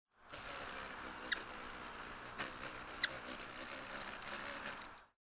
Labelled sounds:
Ruby-throated Hummingbird (Archilochus colubris)
- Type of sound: call
- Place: Hamlet Drive, North Woodstock, New Hampshire, United States
- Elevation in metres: 224
- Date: 2010-07-20 13:00